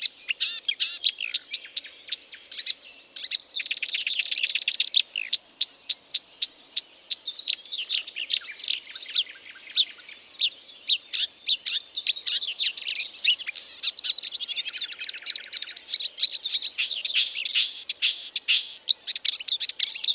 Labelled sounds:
Marsh Warbler (Acrocephalus palustris)
- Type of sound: song